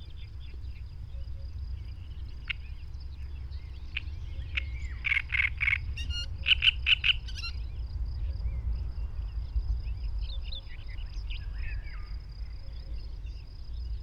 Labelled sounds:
Great Reed Warbler (Acrocephalus arundinaceus)
- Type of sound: song